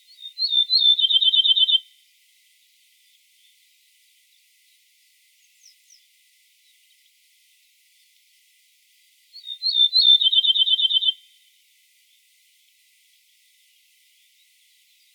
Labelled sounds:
Ortolan Bunting (Emberiza hortulana)
- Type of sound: song